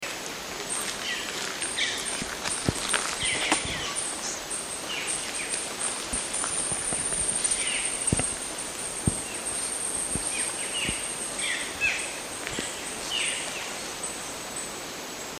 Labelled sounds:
Turquoise Tanager (Tangara mexicana)
- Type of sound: song
- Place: Linhares, Espirito Santo, Brazil
- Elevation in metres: 50
- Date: 2013-02-03 15:30